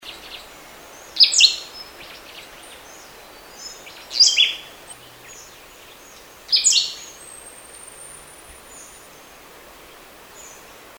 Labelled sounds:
Buff-banded Thicketbird (Cincloramphus bivittatus)
- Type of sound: call, song
- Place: camplong Timor, Indonesia
- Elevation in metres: 110
- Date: 2015-06-20 08:30